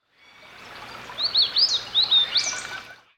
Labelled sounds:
Weebill (Smicrornis brevirostris)
- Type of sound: song
- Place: Darlington Point, New South Wales, Australia
- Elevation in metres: 130
- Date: 2013-10-17 08:30